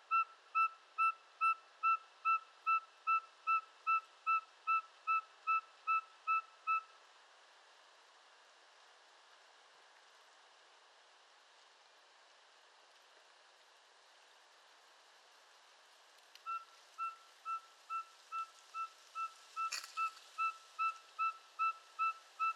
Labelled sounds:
Colima Pygmy Owl (Glaucidium palmarum)
- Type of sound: song